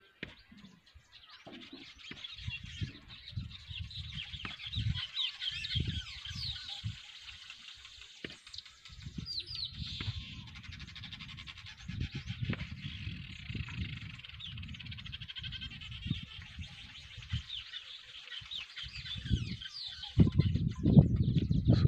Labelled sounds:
Village Weaver (Ploceus cucullatus)
- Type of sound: song
- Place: Kuku, Loitokitok, near kuku mix secondary school, Kenya
- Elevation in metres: 1500
- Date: 2020-08-13 16:27